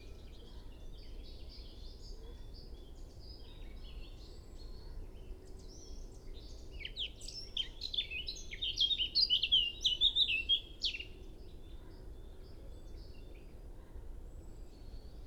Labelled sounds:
Eurasian Blackcap (Sylvia atricapilla)
- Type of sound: song